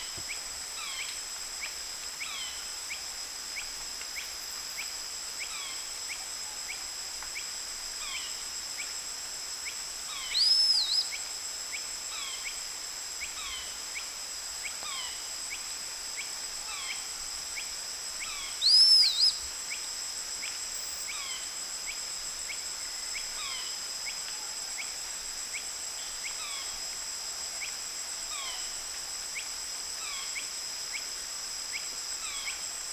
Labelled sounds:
Double-toothed Kite (Harpagus bidentatus)